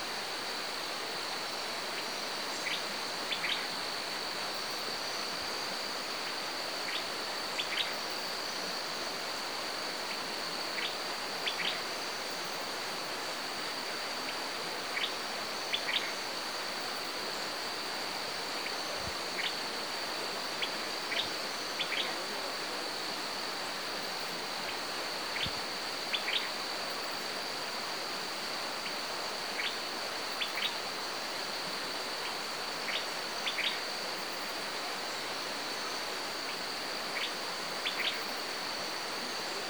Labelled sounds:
Olivaceous Elaenia (Elaenia mesoleuca)
- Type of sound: dawn song